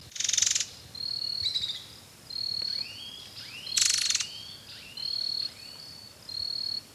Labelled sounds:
Ferruginous Antbird (Drymophila ferruginea)
- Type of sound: call
- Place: Ubatuba - Folha Seca road, Sao Paulo, Brazil
- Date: 2004-07-23 10:30
- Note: ID certainty 100%. (Archiv. tape 322 side A track 35 seq. A)